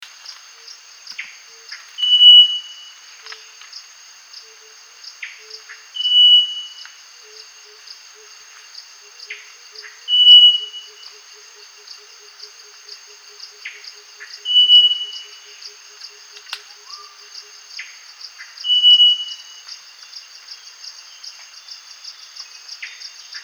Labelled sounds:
Blackcap Illadopsis (Illadopsis cleaveri)
- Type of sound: song
- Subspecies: cleaveri
- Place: Kakum NP (Abrufo Forest), Ghana
- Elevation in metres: 170
- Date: 2016-04-08